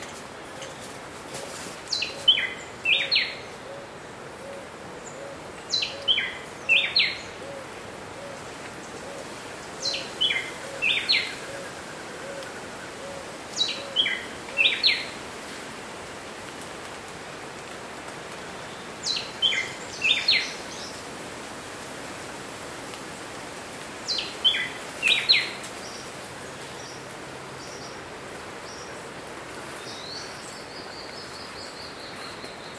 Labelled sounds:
Buff-breasted Wren (Cantorchilus leucotis)
- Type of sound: call, song
- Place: Los Llanos, Apure, Venezuela
- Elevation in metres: 90
- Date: 2009-04-10 00:00